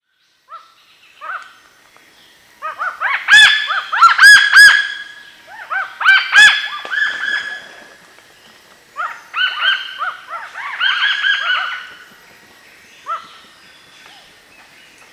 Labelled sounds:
Bushy-crested Hornbill (Anorrhinus galeritus)
- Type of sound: call
- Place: Tham Jia Substation, Khlong Saeng Wildlife Sanctuary, Suratthani Province, Thailand
- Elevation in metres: 120
- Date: 2016-05-11 07:15